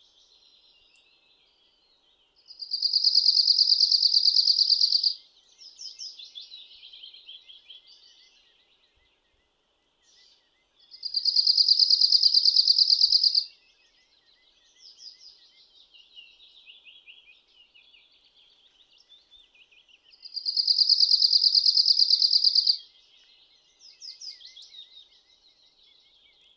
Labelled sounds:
Arctic Warbler (Phylloscopus borealis)
- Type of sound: song